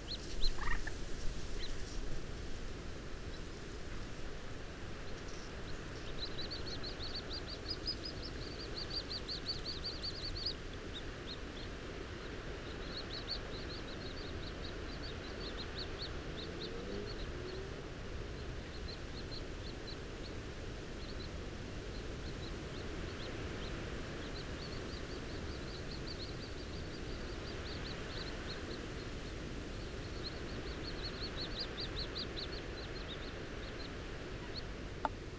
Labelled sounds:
Little Grebe (Tachybaptus ruficollis)